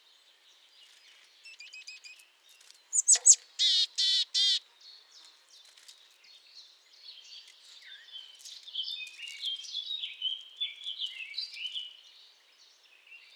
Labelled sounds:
Willow Tit (Poecile montanus)